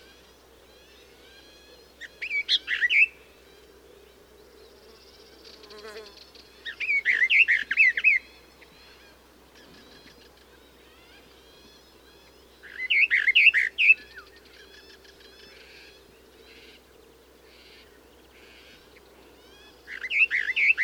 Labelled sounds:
Western Orphean Warbler (Curruca hortensis)
- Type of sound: song